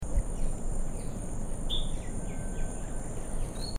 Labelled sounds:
Palau Flycatcher (Myiagra erythrops)
- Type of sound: flight call
- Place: Ngarmeduu Bay Conservation Area, Koror, Palau
- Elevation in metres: 10